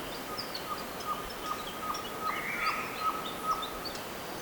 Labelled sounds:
Bar-tailed Trogon (Apaloderma vittatum)
- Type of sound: song
- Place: Vikongwa camp and general area, Ndundulu, Udzungwa Mts, Tanzania
- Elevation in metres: 1510
- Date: 2018-11-04 12:07